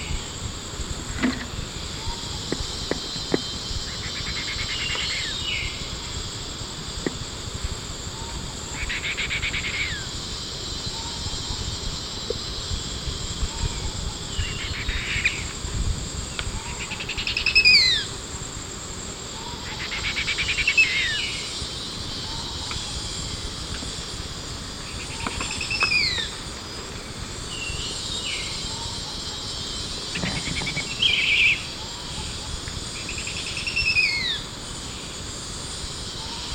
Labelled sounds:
Spotted Woodcreeper (Xiphorhynchus erythropygius)
- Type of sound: call